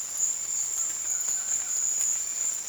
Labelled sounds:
Lined Forest Falcon (Micrastur gilvicollis)
- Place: Regina, Arrondissement of Cayenne, French Guiana
- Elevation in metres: 50
- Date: 2022-06-07 06:00
- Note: Raw recording